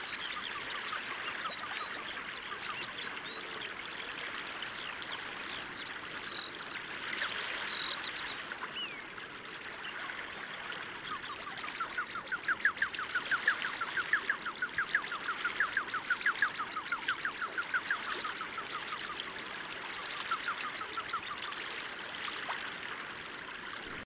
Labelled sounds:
Common Shelduck (Tadorna tadorna)
- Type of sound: song